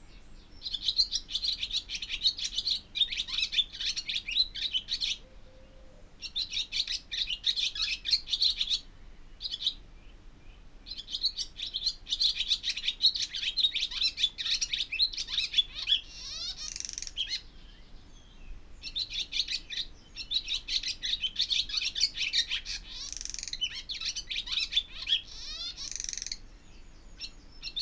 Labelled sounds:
Barn Swallow (Hirundo rustica)
- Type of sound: song